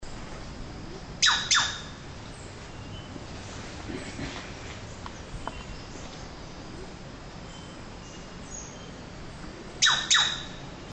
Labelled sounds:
Sulawesi Drongo (Dicrurus montanus)
- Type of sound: song
- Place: Gunung Ambang, Sulawesi, Indonesia
- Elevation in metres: 1300
- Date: 2014-10-31 07:00